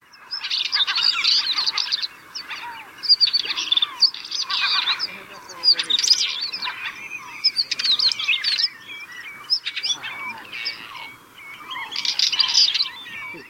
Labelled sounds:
Northern Wheatear (Oenanthe oenanthe)
- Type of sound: song
- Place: Uusikaupunki, Southwest Finland, Finland
- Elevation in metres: 10
- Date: 2011-06-17 07:00